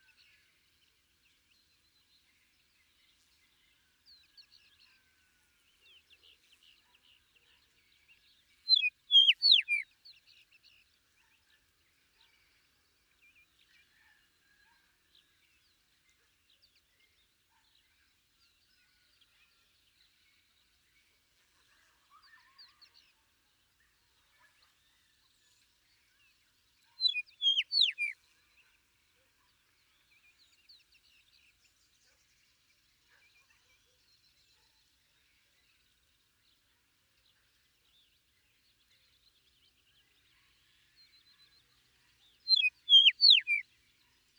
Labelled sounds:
Eastern Meadowlark (Sturnella magna)
- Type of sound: song